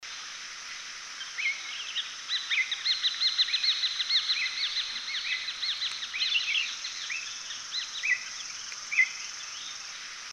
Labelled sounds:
Grey-rumped Treeswift (Hemiprocne longipennis)
- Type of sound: flight call
- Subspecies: longipennis
- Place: Mt Ijen access road, Kabupaten Banyuwangi, Jawa Timur, Indonesia
- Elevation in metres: 1100
- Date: 2019-02-21 11:08